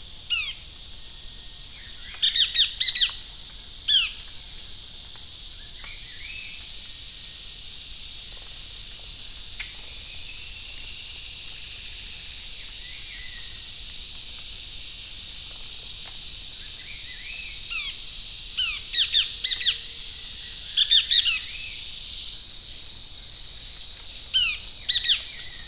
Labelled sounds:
Dusky-chested Flycatcher (Myiozetetes luteiventris)
- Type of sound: song